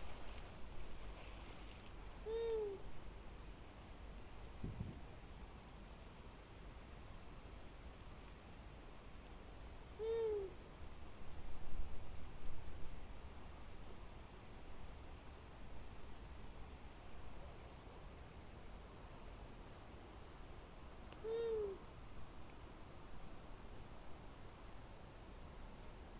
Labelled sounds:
Long-eared Owl (Asio otus)
- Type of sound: song